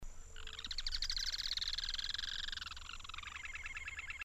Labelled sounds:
Yellow-chinned Spinetail (Certhiaxis cinnamomeus)
- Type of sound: song
- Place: Mata da Ozara, São Sebastião do Tocantins, Tocantins, Brazil
- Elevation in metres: 110
- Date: 2014-07-01 17:30